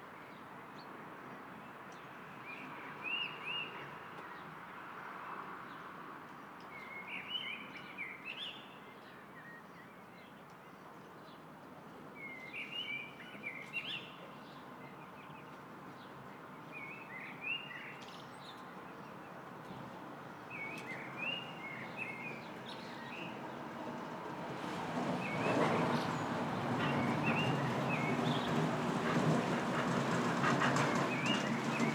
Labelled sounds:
Common Blackbird (Turdus merula)
- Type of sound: song